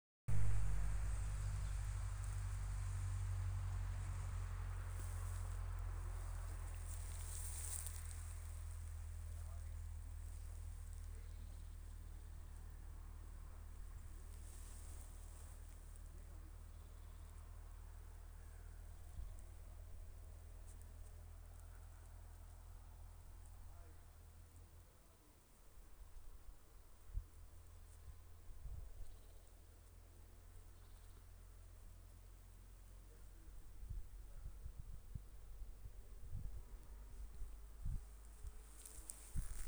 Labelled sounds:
Great Tit (Parus major)
- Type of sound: song
- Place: Novaci, Serbia
- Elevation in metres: 100
- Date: 2024-01-05 15:30